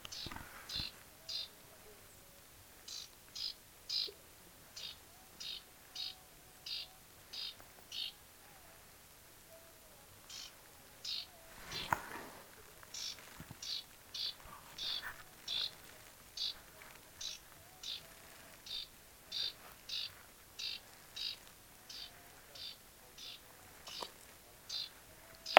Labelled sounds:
Sunda Bush Warbler (Horornis vulcanius)
- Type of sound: call
- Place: Gunung Welirang Java, Indonesia
- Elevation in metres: 2700
- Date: 2018-10-16 16:30